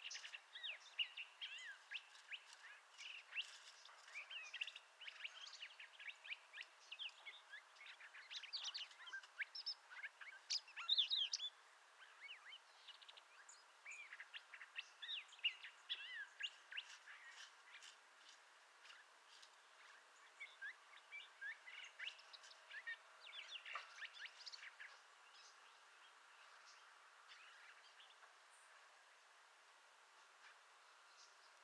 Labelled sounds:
Curve-billed Thrasher (Toxostoma curvirostre)
- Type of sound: song